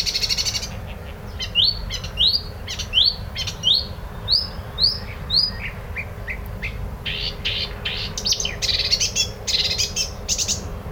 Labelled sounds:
Marsh Warbler (Acrocephalus palustris)
- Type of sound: song